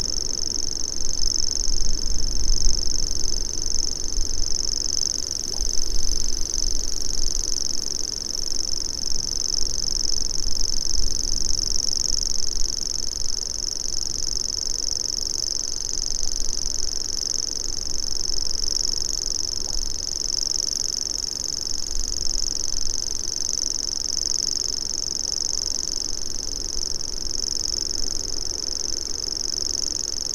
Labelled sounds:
Common Grasshopper Warbler (Locustella naevia)
- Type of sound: song